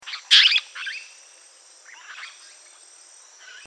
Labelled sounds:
Orange-cheeked Parrot (Pyrilia barrabandi)
- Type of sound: call
- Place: Cristalino Jungle Lodge, MT, Brazil
- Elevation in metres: 250
- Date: 2009-10-05 08:00